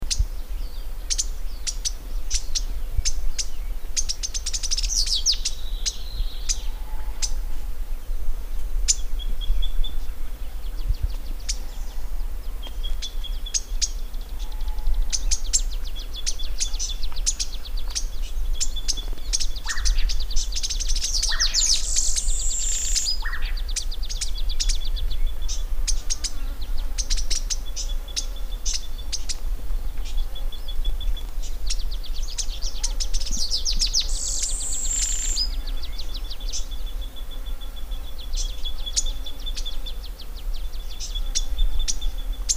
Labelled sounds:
Bannerman's Weaver (Ploceus bannermani)
- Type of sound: call, song
- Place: Ngo-Ketunjia, Northwest, Cameroon
- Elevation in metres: 2400
- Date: 2012-11-26 08:00